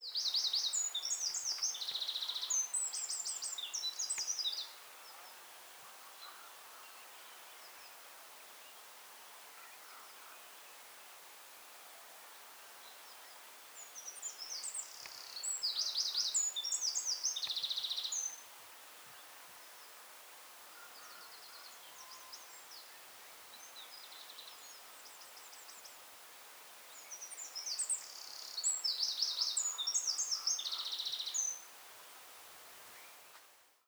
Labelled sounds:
Eurasian Wren (Troglodytes troglodytes)
- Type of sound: song
- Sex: male
- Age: adult
- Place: Crete, Crete, Decentralized Administration of Crete, Greece
- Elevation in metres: 550
- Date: 2020-02-29 10:33